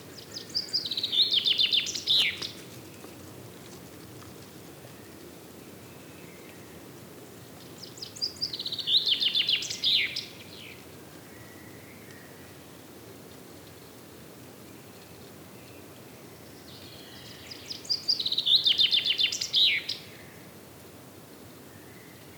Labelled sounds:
Common Chaffinch (Fringilla coelebs)